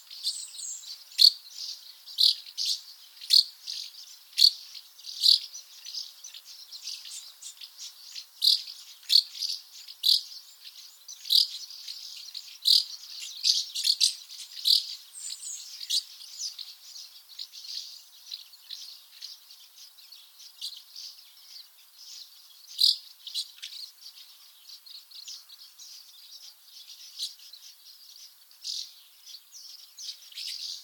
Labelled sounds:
Common House Martin (Delichon urbicum)